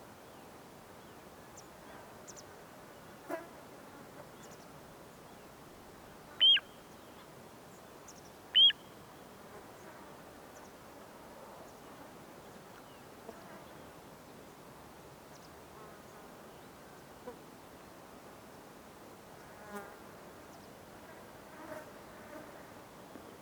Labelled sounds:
Little Ringed Plover (Charadrius dubius)
- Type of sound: alarm call